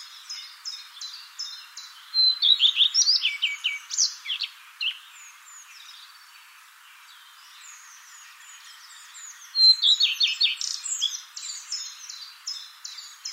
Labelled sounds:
Common Redstart (Phoenicurus phoenicurus)
- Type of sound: song